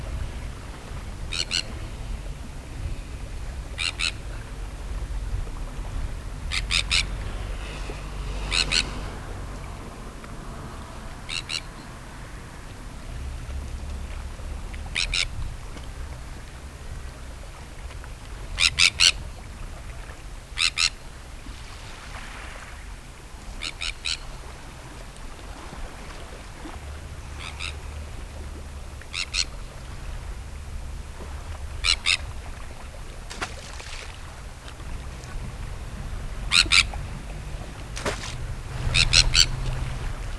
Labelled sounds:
Sandwich Tern (Thalasseus sandvicensis)
- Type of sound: flight call
- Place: Orbetello lagoon, Orbetello, Italy
- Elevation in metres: 0
- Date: 2004-03-28 14:00
- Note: One bird is flying over the lagoon